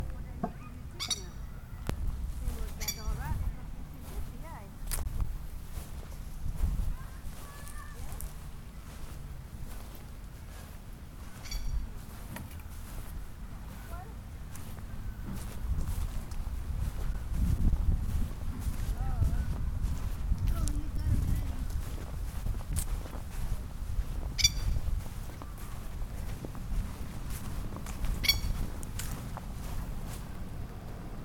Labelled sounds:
Masked Lapwing (Vanellus miles)
- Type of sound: call
- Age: adult
- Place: Town Beach, Broome, Shire of Broome, Western Australia, Australia
- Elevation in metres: 10
- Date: 2022-04-24 14:30
- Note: One individual doing a broken wing display in the presence of a canine